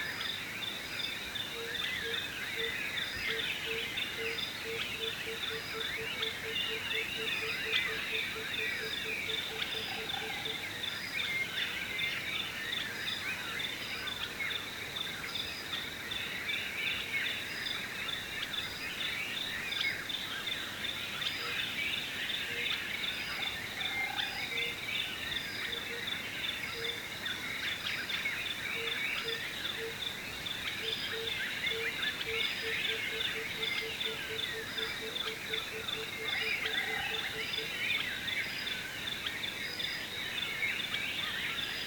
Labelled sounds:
African Broadbill (Smithornis capensis)